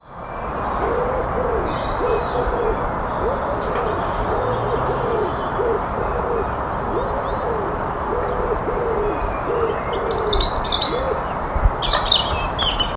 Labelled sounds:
Common Wood Pigeon (Columba palumbus)
- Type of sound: aberrant, song
- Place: Great Britain (in Littleover, Derby), United Kingdom
- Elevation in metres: 100
- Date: 2021-05-10 17:00